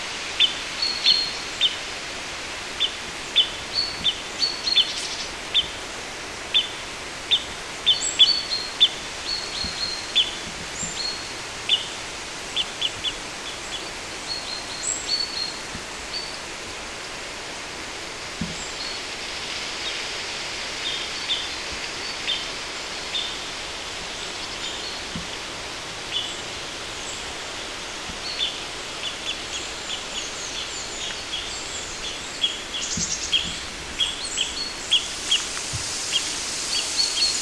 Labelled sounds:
Parrot Crossbill (Loxia pytyopsittacus)
- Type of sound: flight call
- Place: Torö, Nynäshamn, Stockholms län, Sweden
- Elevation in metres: 30
- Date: 2017-10-13 15:00
- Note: Clearly Loxia Sp., but which one?